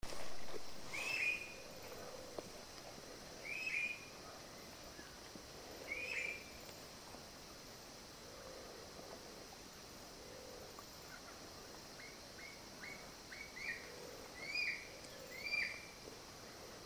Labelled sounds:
Yellow-bibbed Lory (Lorius chlorocercus)
- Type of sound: call
- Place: Mt Austen, Guadalcanal, Solomon Islands
- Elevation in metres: 380
- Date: 2018-09-21 08:30
- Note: Quite vocal here today, I saw at least 8 birds; this one was perched